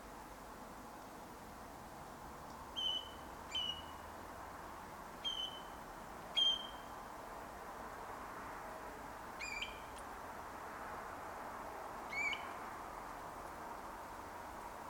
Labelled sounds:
European Golden Plover (Pluvialis apricaria)
- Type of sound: nocturnal flight call
- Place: Jarrow, County Durham, Great Britain, United Kingdom
- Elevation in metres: 30
- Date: 2020-08-30 22:52